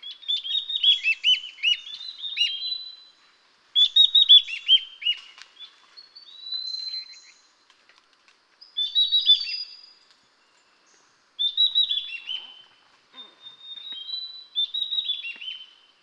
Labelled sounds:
Mountain Wren-Babbler (Gypsophila crassa)
- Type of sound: song